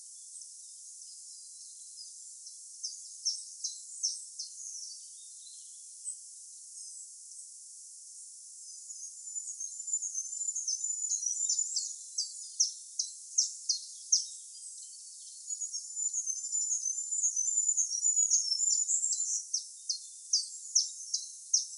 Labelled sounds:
Goldcrest (Regulus regulus)
- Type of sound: song